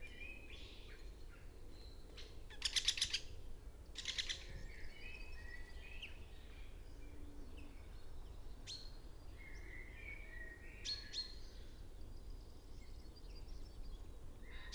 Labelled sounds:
Great Spotted Woodpecker (Dendrocopos major)
- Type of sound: call
- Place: Ryedale District (near West Heslerton), North Yorkshire, England, United Kingdom
- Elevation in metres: 170
- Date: 2015-04-10 07:26
- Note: Great spotted woodpecker calls ... not filtered ... parabolic ... three birds in constant motion in the canopy ... don't know if this was display or or a territory dispute